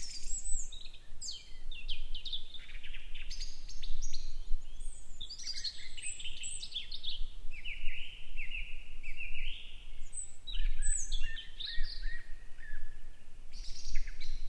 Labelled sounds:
Song Thrush (Turdus philomelos)
- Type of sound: song